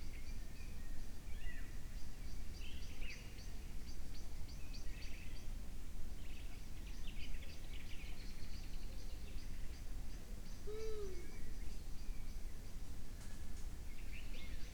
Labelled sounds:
Long-eared Owl (Asio otus)
- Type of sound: song